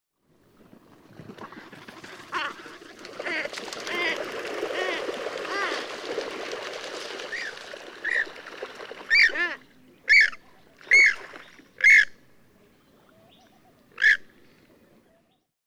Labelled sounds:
Grey-headed Swamphen (Porphyrio poliocephalus)
- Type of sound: call
- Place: Keoladeo National Park, Bharatpur, Rajasthan, India
- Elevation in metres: 170
- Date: 2019-02-19 11:45